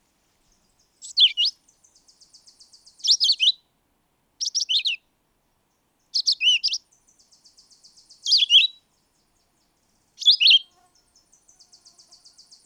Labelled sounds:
Philadelphia Vireo (Vireo philadelphicus)
- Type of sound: song